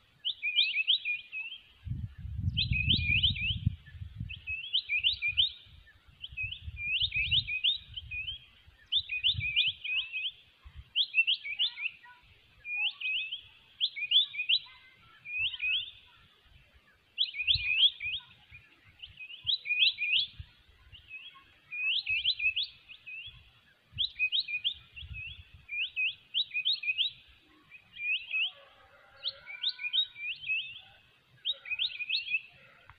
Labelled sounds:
White-browed Scrub Robin (Cercotrichas leucophrys)
- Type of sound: song